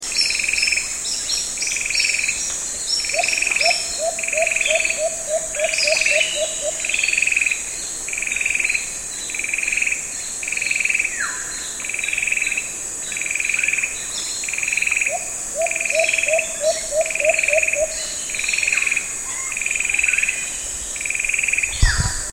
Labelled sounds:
Trilling Tailorbird (Orthotomus chloronotus)
- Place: Subic Bay, Luzon, Philippines
- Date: 2009-04-20 07:00